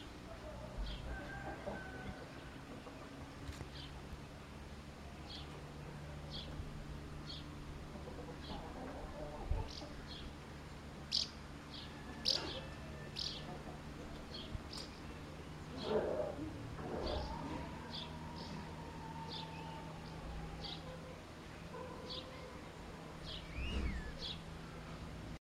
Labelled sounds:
Common Starling (Sturnus vulgaris)
- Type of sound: song